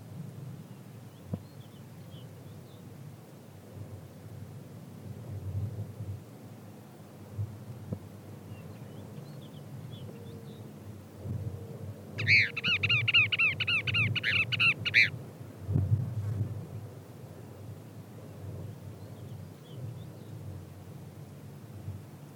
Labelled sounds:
Cassin's Kingbird (Tyrannus vociferans)
- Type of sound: song